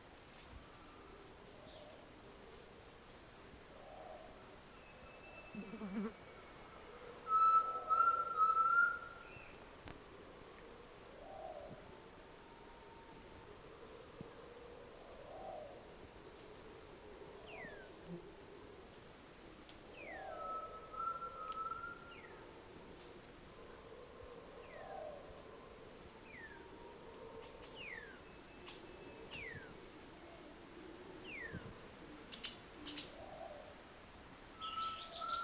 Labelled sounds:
Undulated Tinamou (Crypturellus undulatus)
- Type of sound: song